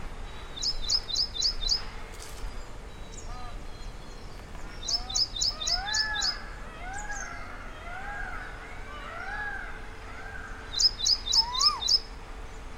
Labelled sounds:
Ashy Prinia (Prinia socialis)
- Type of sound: call
- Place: ICRISAT, Telangana, India
- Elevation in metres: 550
- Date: 2019-07-16 08:30